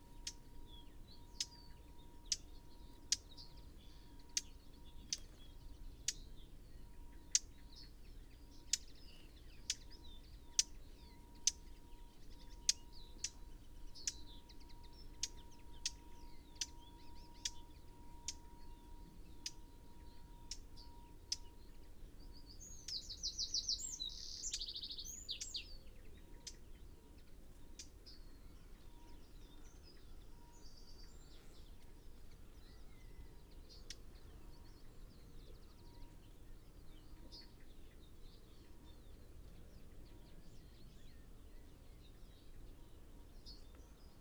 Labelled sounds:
Eurasian Blackcap (Sylvia atricapilla)
- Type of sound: call